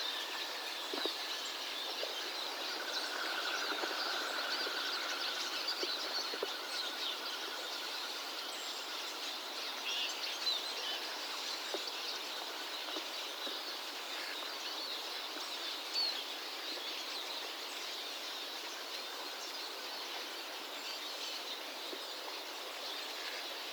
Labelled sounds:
Eurasian Siskin (Spinus spinus)
- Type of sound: call